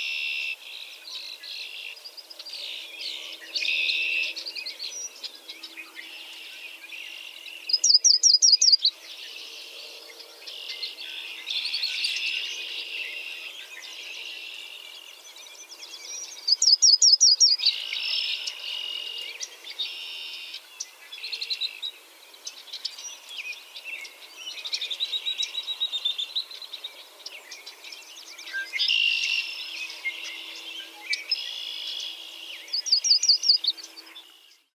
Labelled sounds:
Myrtle Warbler (Setophaga coronata)
- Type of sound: song